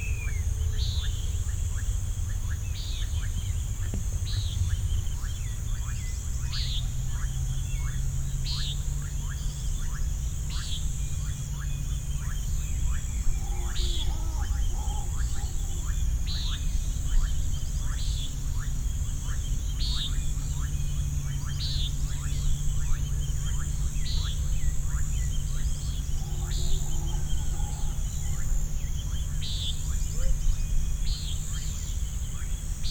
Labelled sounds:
Common Nighthawk (Chordeiles minor)
- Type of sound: song